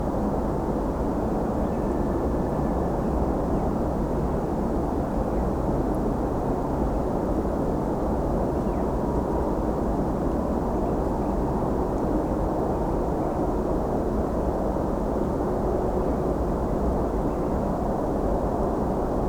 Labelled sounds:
Eurasian Wigeon (Mareca penelope)
- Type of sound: nocturnal flight call
- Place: Cimetière du Père Lachaise, France
- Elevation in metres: 90
- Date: 2020-03-23 22:55
- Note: Thanks Jacques Girard for helping with ID